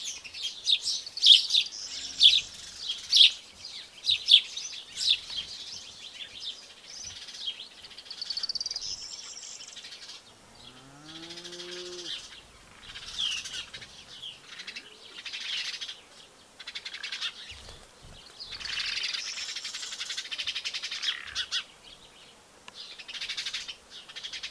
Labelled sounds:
House Sparrow (Passer domesticus)